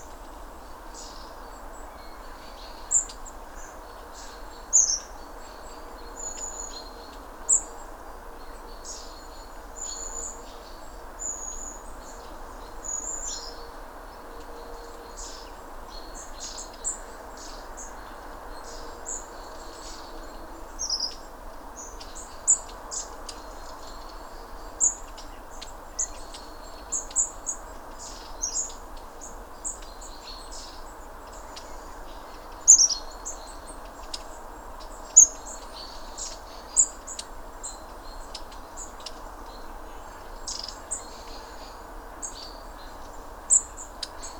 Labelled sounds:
Long-tailed Tit (Aegithalos caudatus)
- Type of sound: call